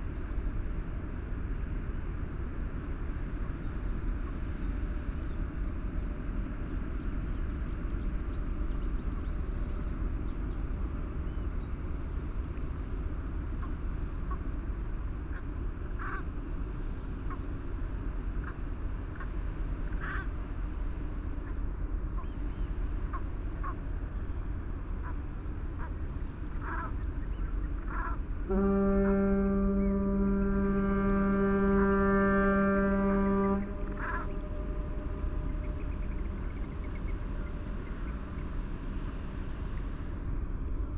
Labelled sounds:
Brant Goose (Branta bernicla)
- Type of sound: call